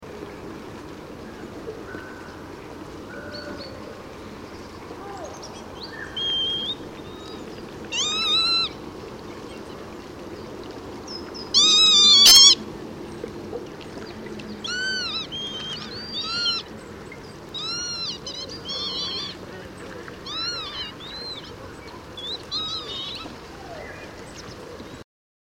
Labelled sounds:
Northern Lapwing (Vanellus vanellus)
- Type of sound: song
- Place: Birieux, Ain, Auvergne-Rhône-Alpes, France
- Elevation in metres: 280
- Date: 2020-09-20 09:00